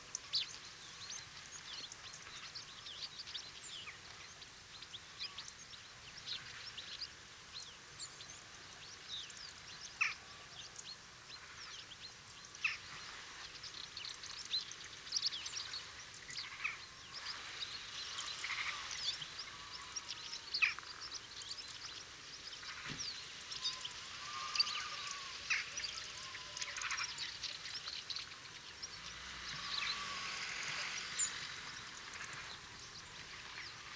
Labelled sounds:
Richard's Pipit (Anthus richardi)
- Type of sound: flight call
- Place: Arrondissement d'Arles (near Saint-Martin-de-Crau), Bouches-du-Rhone, Provence-Alpes-Côte d'Azur, France
- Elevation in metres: 30
- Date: 2022-11-11 09:00